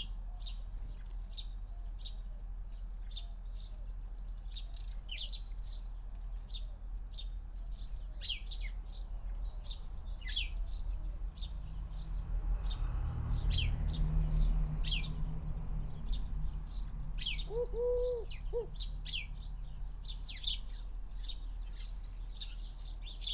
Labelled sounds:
Eurasian Collared Dove (Streptopelia decaocto)